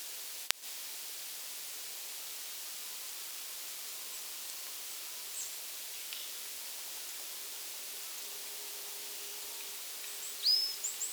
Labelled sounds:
Varied Tit (Sittiparus varius)